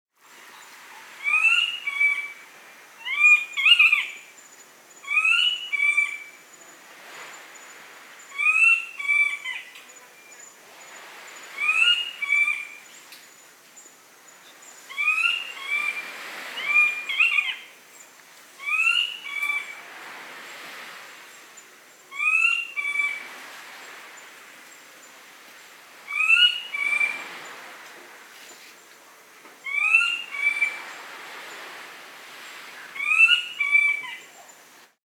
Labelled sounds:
Blue-black Kingfisher (Todiramphus nigrocyaneus)
- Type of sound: song
- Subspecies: nigrocyaneus
- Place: near Marandan Weser, Batanta, Indonesia
- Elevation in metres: 30
- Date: 2019-08-26 08:30
- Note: Pair singing in mangroves